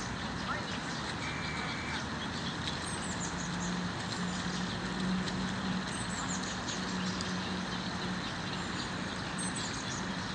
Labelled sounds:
Eurasian Reed Warbler (Acrocephalus scirpaceus)
- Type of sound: song